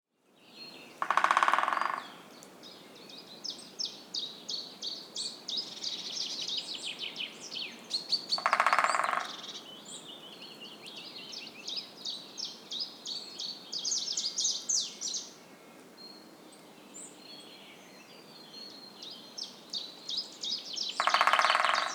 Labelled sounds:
Great Spotted Woodpecker (Dendrocopos major)
- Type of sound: drumming
- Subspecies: poelzami
- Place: Darkesh, Maneh Va Samalqan, North Khorasan Province, Iran
- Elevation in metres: 1600
- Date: 2022-04-30 06:40